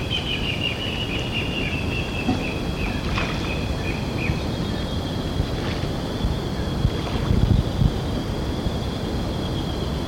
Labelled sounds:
Thrush-like Wren (Campylorhynchus turdinus)